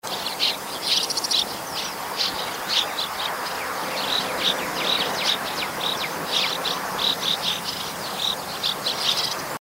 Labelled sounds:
American Cliff Swallow (Petrochelidon pyrrhonota)
- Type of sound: call
- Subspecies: ganieri
- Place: Eagle Bend Fish Hatchery, Clinton, Tennessee, United States
- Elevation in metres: 200
- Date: 2011-06-08
- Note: Several birds flying over the ponds here